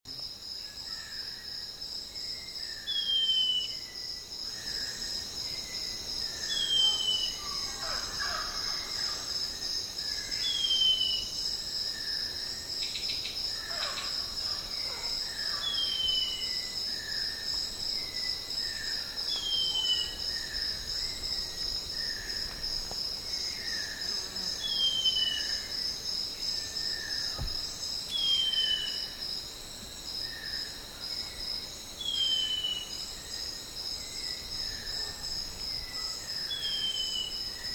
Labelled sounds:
Collared Gnatwren (Microbates collaris)
- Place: PNN Chiribiquete, cunaré- Amú, Colombia
- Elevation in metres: 350
- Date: 2001-01-02